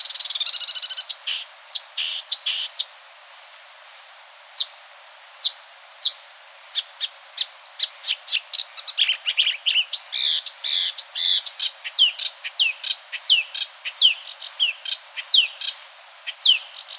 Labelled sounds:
Marsh Warbler (Acrocephalus palustris)